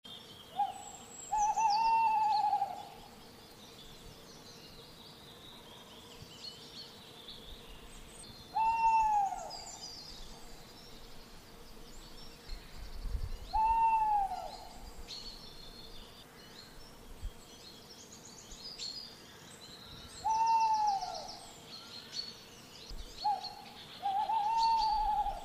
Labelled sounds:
Tawny Owl (Strix aluco)
- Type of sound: song
- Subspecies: sylvatica
- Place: Beacon Hill, Northumberland, United Kingdom
- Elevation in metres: 197
- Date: 2011-04-24 11:30